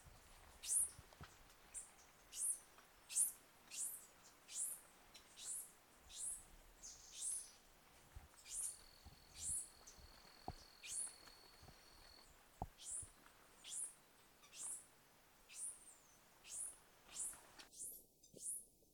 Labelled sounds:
Dusky Bush Tanager (Chlorospingus semifuscus)